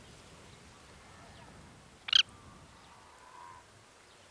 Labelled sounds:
Oriental Pratincole (Glareola maldivarum)
- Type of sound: call
- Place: Kumphawapi Lake SW fields, Thailand
- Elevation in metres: 170
- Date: 2017-02-12 13:29